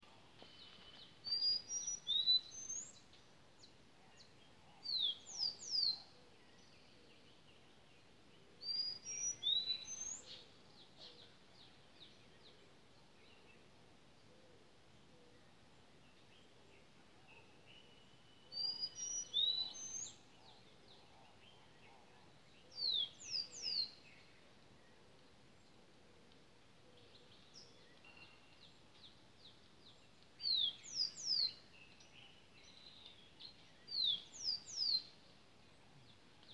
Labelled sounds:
African Citril (Crithagra citrinelloides)
- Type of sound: call
- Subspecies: kikuyensis
- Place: Maasai Education Centre, Narok County, Kenya
- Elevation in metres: 1900
- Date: 2018-11-16 06:30
- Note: Initially placed with C. frontalis on basis of complete yellow forehead band in male. But female well streaked underneath so presumably African Citril pair with the male being a variable individual